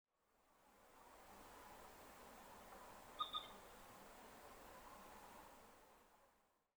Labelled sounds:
Common Moorhen (Gallinula chloropus)
- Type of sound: nocturnal flight call
- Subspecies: chloropus
- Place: Tianlin Community, Shanghai, China
- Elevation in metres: 10
- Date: 2022-05-16 03:00